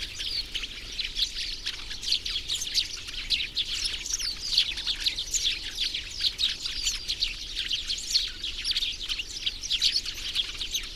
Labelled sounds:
Eurasian Tree Sparrow (Passer montanus)
- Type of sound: call